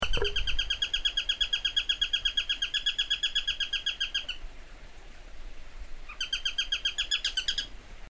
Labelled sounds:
Eurasian Sparrowhawk (Accipiter nisus)
- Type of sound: alarm call
- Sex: female
- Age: adult
- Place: Bakery (near Walls), Shetland Islands, Scotland, United Kingdom
- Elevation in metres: 10
- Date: 2020-07-02 12:00
- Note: Calls from female visiting brood at nest site